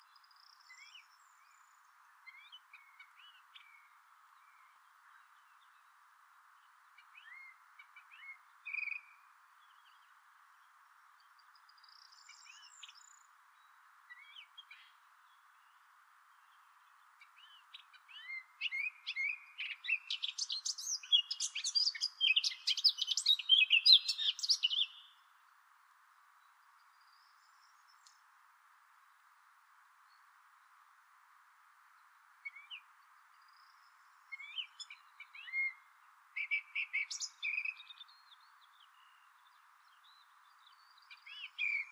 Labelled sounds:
Eurasian Blackcap (Sylvia atricapilla)
- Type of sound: call, imitation, song
- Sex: male
- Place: Dahme-Spreewald (near Heidesee), Brandenburg, Germany
- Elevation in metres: 40
- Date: 2022-04-25 10:33